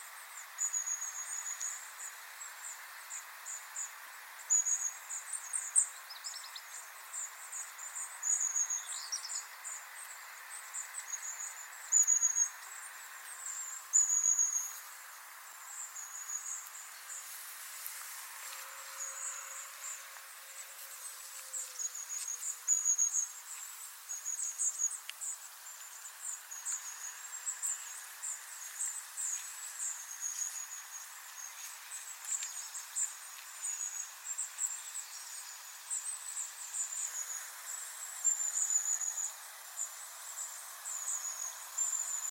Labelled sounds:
Long-tailed Tit (Aegithalos caudatus)
- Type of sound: flight call